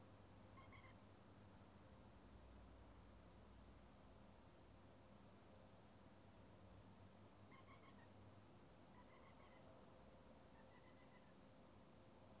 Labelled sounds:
Common Moorhen (Gallinula chloropus)
- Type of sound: nocturnal flight call
- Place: Landerneau, Finistère, Bretagne, France
- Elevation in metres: 70
- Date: 2022-04-24 02:00
- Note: From ID Unknown from France (XC718169)